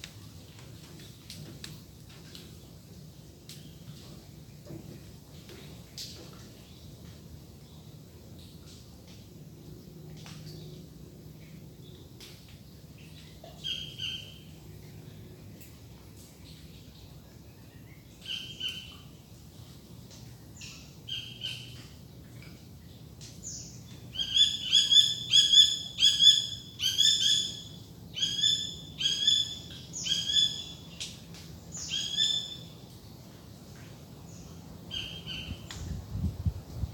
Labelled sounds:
Torresian Kingfisher (Todiramphus sordidus)
- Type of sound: call